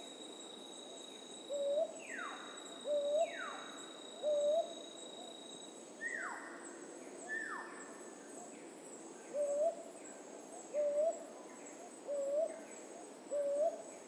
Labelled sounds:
Brown Hawk-Owl (Ninox scutulata)
- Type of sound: call